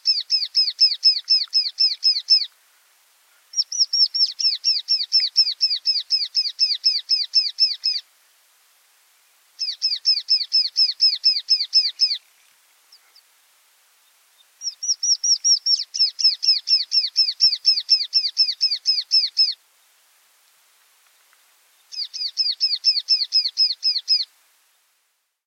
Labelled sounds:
Rufous-eared Warbler (Malcorus pectoralis)
- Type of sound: song